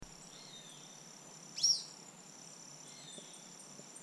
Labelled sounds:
Violaceous Euphonia (Euphonia violacea)
- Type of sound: mimic myiozetetes similis
- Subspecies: aurantiicollis
- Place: Estação Veracruz, Porto Seguro, BA, Brazil
- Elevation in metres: 70
- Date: 2013-05-15 15:30
- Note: FNJV 30087 - Casa da Floresta